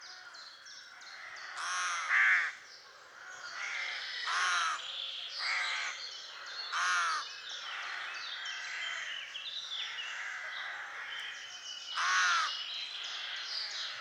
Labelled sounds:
Rook (Corvus frugilegus)
- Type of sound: call
- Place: Arrondissement de Montbard (near Chassey), Côte-d'Or, Bourgogne-Franche-Comté, France
- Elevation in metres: 320
- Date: 2023-05-27 08:00